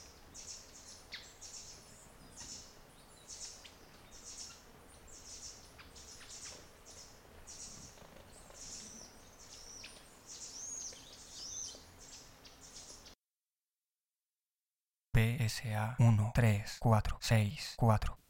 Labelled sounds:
Lesser Violetear (Colibri cyanotus)
- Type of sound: song